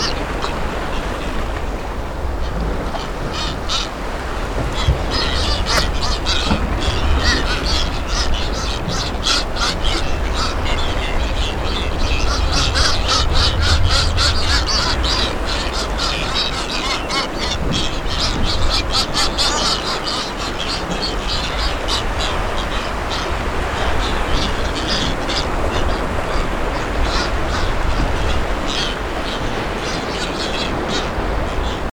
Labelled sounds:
Blue-footed Booby (Sula nebouxii)
- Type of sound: call